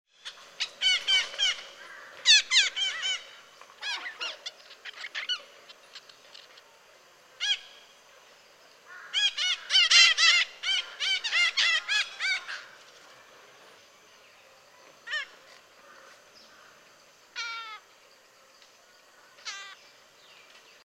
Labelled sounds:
Red-breasted Parakeet (Psittacula alexandri)
- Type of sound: call
- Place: Nameri Eco Camp, Assam, India
- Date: 2018-03-28 18:00